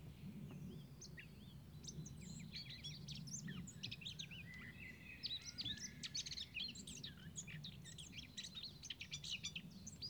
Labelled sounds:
Eurasian Blackcap (Sylvia atricapilla)